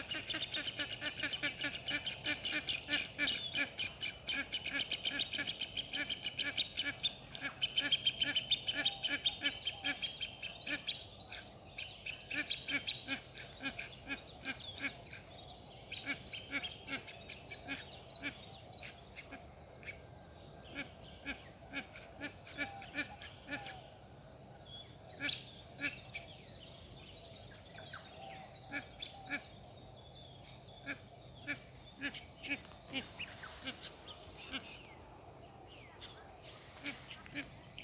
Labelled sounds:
Raja Shelduck (Radjah radjah)